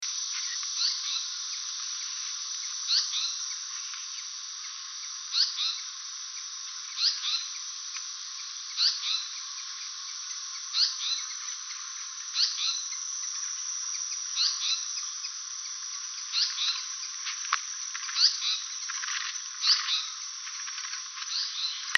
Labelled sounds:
Amur Paradise Flycatcher (Terpsiphone incei)
- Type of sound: call
- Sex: female
- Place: Hangzhou Botanical Gardens, Hangzhou Shi, Zhejiang Sheng, China
- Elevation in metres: 20
- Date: 2011-07-10 10:00
- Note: same individual with XC307869, recorded near the nest